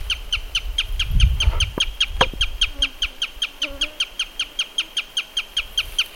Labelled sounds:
Spotted Redshank (Tringa erythropus)
- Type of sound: alarm call
- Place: Kittilä, Tunturi-Lappi, Lapland, Finland
- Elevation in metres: 10
- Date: 2016-06-16 05:00